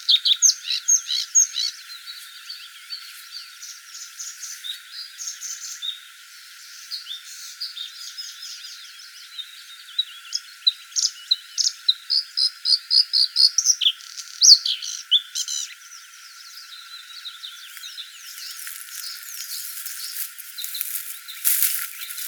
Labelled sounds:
Bluethroat (Luscinia svecica)
- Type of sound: song